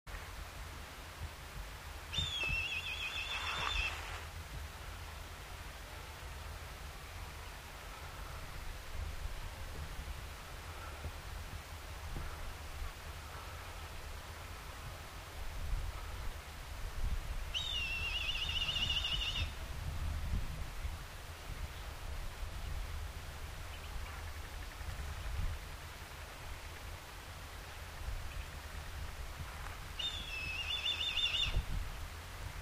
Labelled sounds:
Black Kite (Milvus migrans)
- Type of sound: call
- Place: dehesa de abajo, puebla del río, sevilla, andalucía, Spain
- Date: 2015-05-17
- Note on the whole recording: Posiblemente un joven. En este lugar se realizan actividades de caza y ganadería a la par que es utilizado como lugar de esparcimiento por los autóptonos. Además es un espacio valioso para la fauna y allí se encuentra la mayor colonia de cigueña blanca sobre acebuche. El hábitat consta de un gran pinar, un bosque adehesado de acebuches, un erial y un sistema dulceacuícola compuesto por el arroyo Majaberraque y la laguna donde desemboca